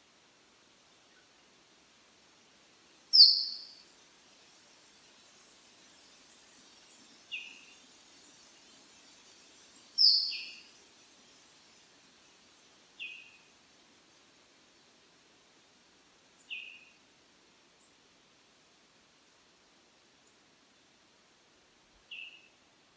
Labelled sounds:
Rufous Scrubbird (Atrichornis rufescens)
- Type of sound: alarm call